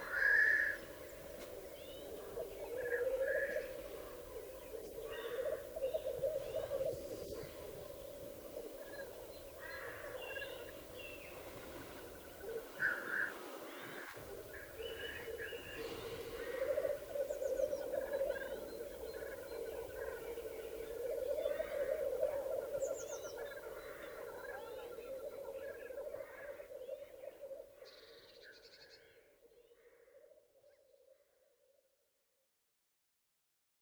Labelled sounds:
Black Grouse (Lyrurus tetrix)
- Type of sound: lekking/play